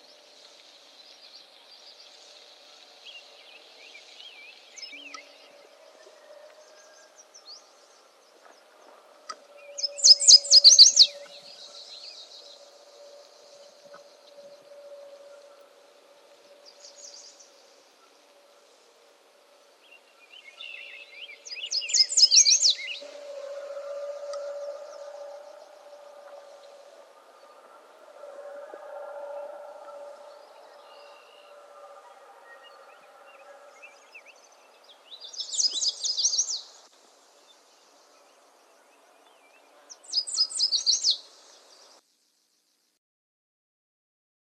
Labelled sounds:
Chestnut-sided Warbler (Setophaga pensylvanica)
- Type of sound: song